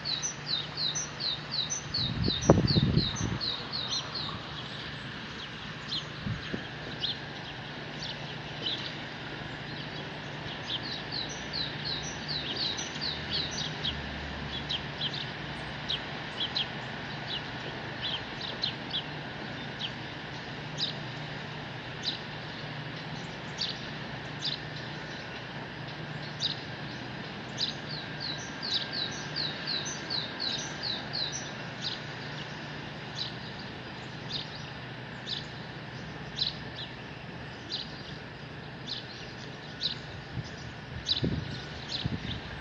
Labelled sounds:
Great Tit (Parus major)
- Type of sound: song